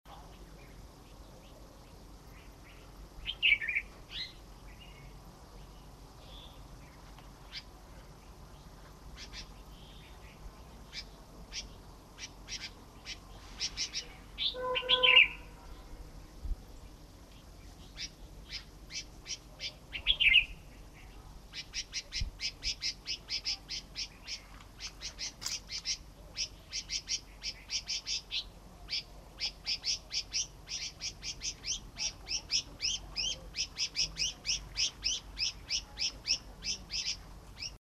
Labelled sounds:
Himalayan Bulbul (Pycnonotus leucogenys)
- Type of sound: call, song
- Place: Sattal Ashram, Nainital, Uttarakhand, India
- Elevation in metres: 1400
- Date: 2016-11-27 09:19